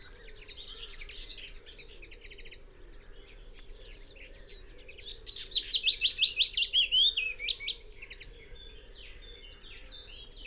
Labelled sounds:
Willow Warbler (Phylloscopus trochilus)
- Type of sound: song
- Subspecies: trochilus
- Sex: male
- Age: adult
- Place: Ryedale District (near West Lutton), North Yorkshire, England, United Kingdom
- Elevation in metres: 100
- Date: 2022-05-22 06:10
- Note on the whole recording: Willow warbler song ... xlr SASS on tripod to Zoom H5 ... unattended time edited extended recording